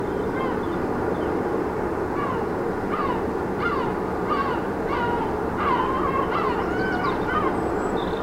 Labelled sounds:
Yellow-legged Gull (Larus michahellis)
- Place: Grabels, Hérault, Occitanie, France
- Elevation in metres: 100
- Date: 2021-03-02 05:00
- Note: Larus michahellis ?